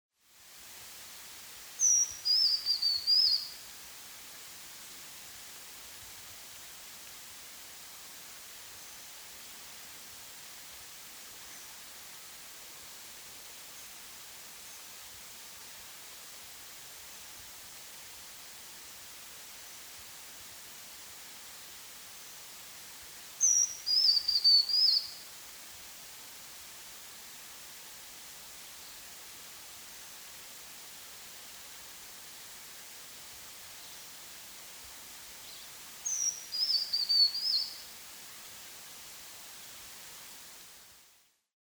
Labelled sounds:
Brown Creeper (Certhia americana)
- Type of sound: song
- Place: Rustler Park/Barfoot Park Junction, Chiricahua Mtns, Arizona, United States
- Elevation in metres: 2600
- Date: 2012-02-07 07:20